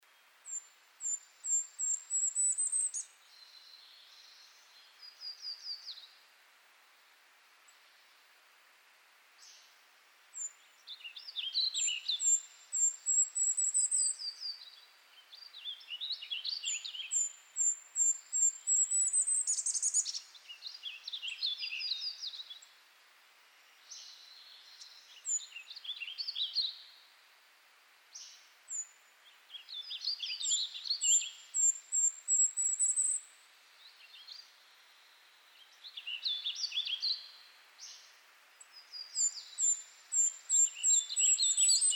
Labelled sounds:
Golden-crowned Kinglet (Regulus satrapa)
- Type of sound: song
- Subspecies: apache
- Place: Crane Flat, Yosemite National Park, Mariposa, California, United States
- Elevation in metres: 1800
- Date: 1995-07-06 06:00
- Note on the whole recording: 2nd recording of this individual today